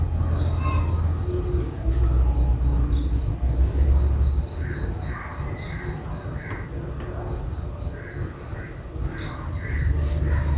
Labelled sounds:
Green Warbler (Phylloscopus nitidus)
- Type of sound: call
- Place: Ernakulam (near Ayyampuzha), Kerala, India
- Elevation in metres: 60
- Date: 2023-11-13 08:00